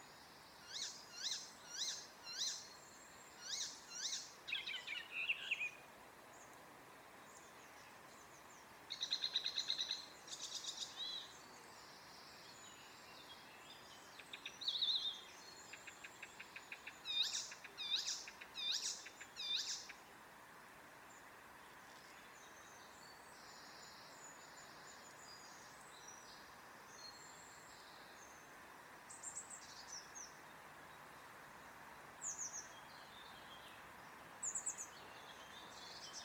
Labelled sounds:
Icterine Warbler (Hippolais icterina)
- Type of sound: song